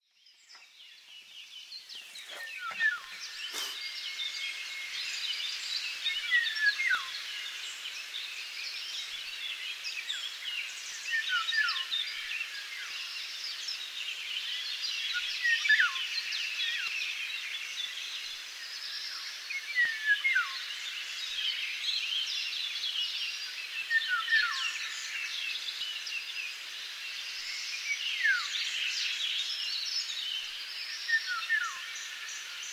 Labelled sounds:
Eurasian Golden Oriole (Oriolus oriolus)
- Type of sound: song
- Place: Tiszafured, Hungary
- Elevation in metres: 90
- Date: 2010-09-05 07:00